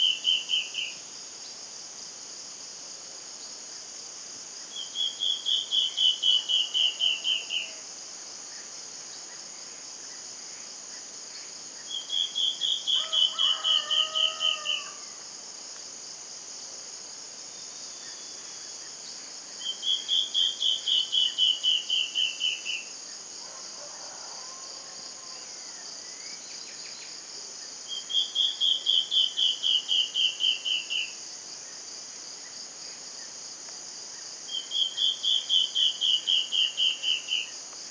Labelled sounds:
Black-faced Antbird (Myrmoborus myotherinus)